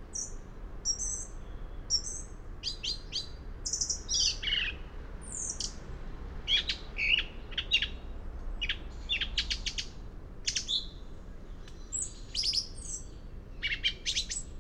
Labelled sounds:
Song Thrush (Turdus philomelos)
- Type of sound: song